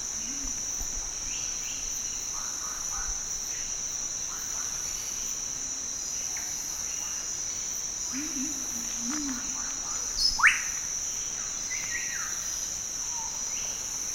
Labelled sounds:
Tagula Shrikethrush (Colluricincla discolor)
- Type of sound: song